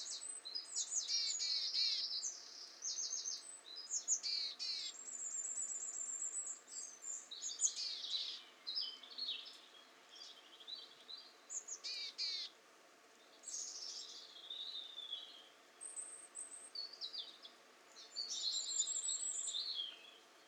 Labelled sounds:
Willow Tit (Poecile montanus)